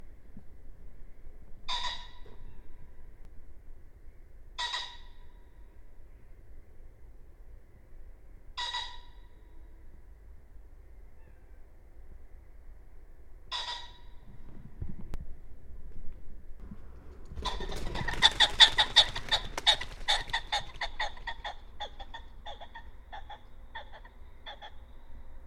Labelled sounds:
Common Pheasant (Phasianus colchicus)
- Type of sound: alarm call, flight call
- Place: Bernissart, Hainaut, Wallonie, Belgium
- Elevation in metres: 20
- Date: 2020-04-03 21:10
- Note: Perched on the top of a tree, calling till take off. Unedited recording but gaps cut Telinga pro 5 + H5N